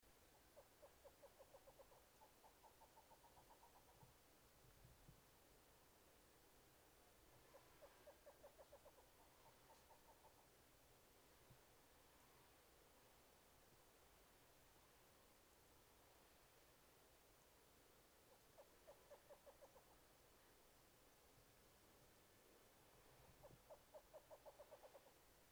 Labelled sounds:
Balsas Screech Owl (Megascops seductus)
- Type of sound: duet
- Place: Xochicalco, Temixco Municipality, Morelos, Mexico
- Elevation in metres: 1300
- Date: 2021-12-14 06:00